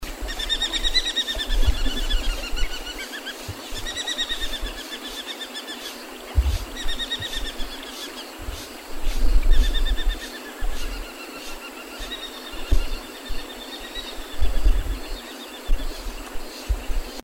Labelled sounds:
Aplomado Falcon (Falco femoralis)
- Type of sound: alarm call
- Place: Cafelândia, São Paulo, Brazil
- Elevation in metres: 480
- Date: 2010-10-30 15:00
- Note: a pair in mobbing Urubitinga coronata - FNJV 30294